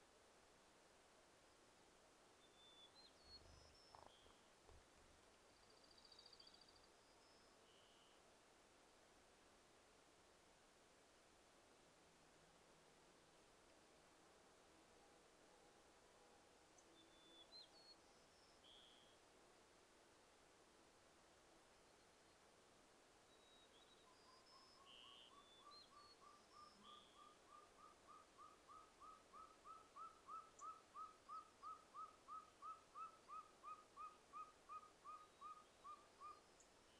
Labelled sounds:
Golden Eagle (Aquila chrysaetos)
- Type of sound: call